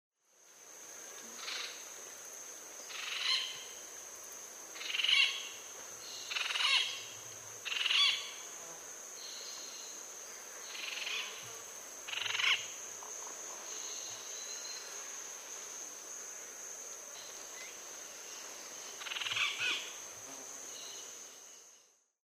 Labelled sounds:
Yellow-tufted Woodpecker (Melanerpes cruentatus)